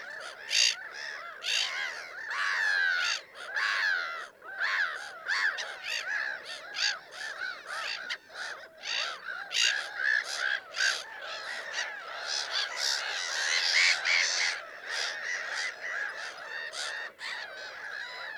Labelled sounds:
Black-headed Gull (Chroicocephalus ridibundus)
- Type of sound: call